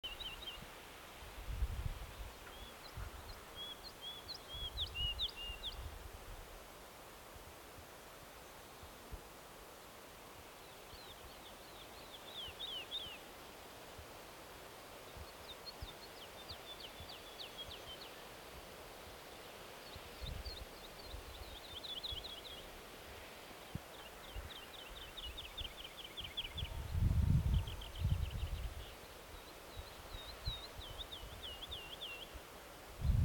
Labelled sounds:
Woodlark (Lullula arborea)
- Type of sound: song
- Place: Strängnäs Municipality, Södermanlands län, Sweden
- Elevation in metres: 20
- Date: 2020-06-04 13:55